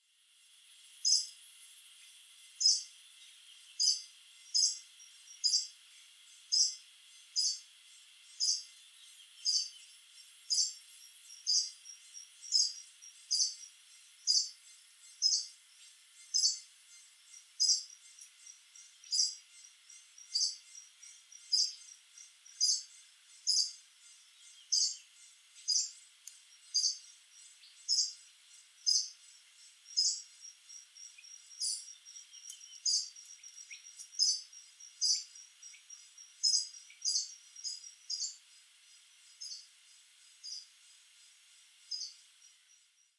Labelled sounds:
Alström's Warbler (Phylloscopus soror)
- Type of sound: call
- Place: Tad Fane, Paksong KM38, Champasak, Laos
- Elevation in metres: 950
- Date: 2021-03-21 07:30